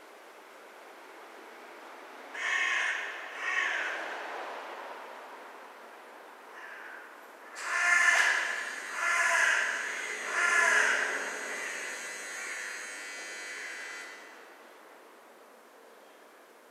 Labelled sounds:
Hooded Crow (Corvus cornix)